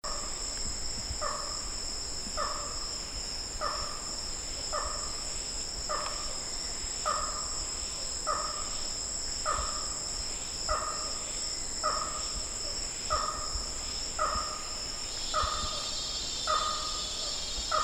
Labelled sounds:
Cryptic Forest Falcon (Micrastur mintoni)
- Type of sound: song
- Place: Trairão, Para, Brazil
- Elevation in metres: 110
- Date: 2013-09-26 11:00